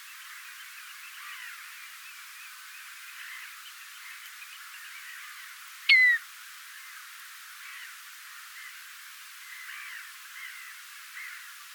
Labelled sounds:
Common Redshank (Tringa totanus)
- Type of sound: call